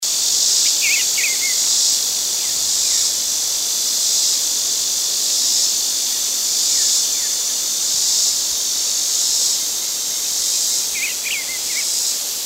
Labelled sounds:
Eastern Bluebird (Sialia sialis)
- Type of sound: song
- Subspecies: sialis
- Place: Rankin Bottoms, White Pine, Tennessee, United States
- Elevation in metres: 100
- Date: 2010-07-21
- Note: Too many cicadas, I tried to filter out some of the background noise